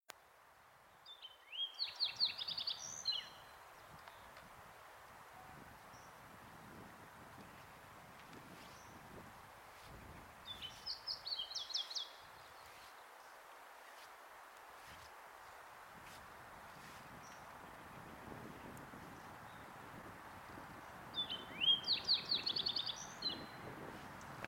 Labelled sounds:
Green-tailed Towhee (Pipilo chlorurus)
- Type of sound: song
- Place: Trail of 100 Giants, Tulare County, California, United States
- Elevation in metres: 1900
- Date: 2017-05-14 15:00